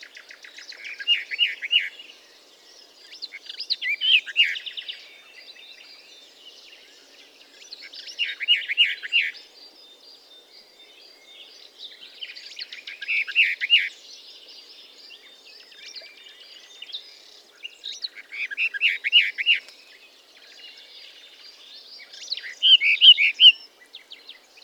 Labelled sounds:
Western Orphean Warbler (Curruca hortensis)
- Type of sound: song